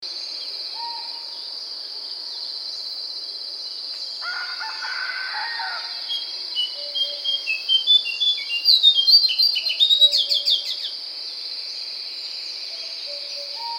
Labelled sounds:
Lesser Shortwing (Brachypteryx leucophris)
- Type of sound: song
- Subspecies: leucophris
- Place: Gunung Rinjani, above Senaru, Lombok, West Nusa Tenggara, Indonesia
- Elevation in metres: 650
- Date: 2012-11-14 05:30